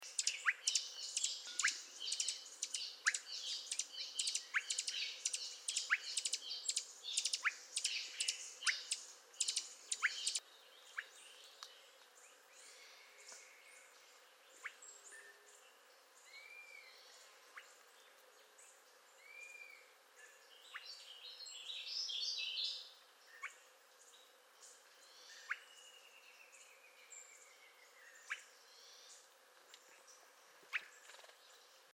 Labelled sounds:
Swainson's Thrush (Catharus ustulatus)
- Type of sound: call
- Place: Reserva Ecológica Sierra de San Juan--La Noria, Nayarit, Mexico
- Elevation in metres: 1300
- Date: 2019-04-25 11:23